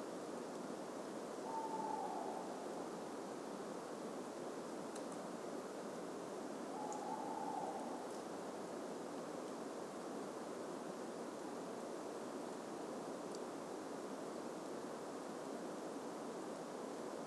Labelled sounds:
Tawny Owl (Strix aluco)
- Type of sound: song